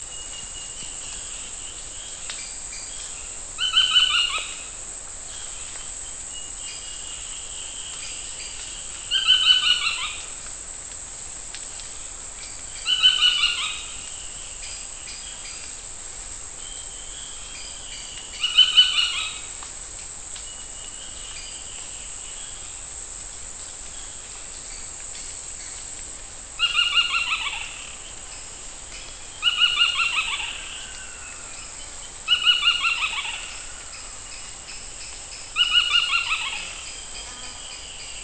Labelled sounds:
Buff-throated Foliage-gleaner (Automolus ochrolaemus)
- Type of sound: song
- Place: Junglaven area, Amazonas, Venezuela
- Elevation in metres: 100
- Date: 1993-11-01
- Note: ID certainty 100%. (Archiv. tape 5 side B track 11 seq. A)